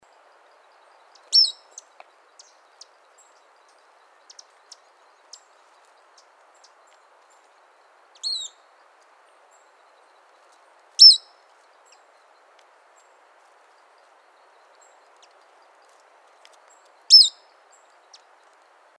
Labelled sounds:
Black-throated Thistletail (Asthenes harterti)
- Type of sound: call
- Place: Chuspipata, La Paz, Bolivia
- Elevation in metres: 2500
- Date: 2008-09-18 14:30
- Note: Natural calls from a pair (same as in XC150546) in dense understory of temperate humid forest on steep slope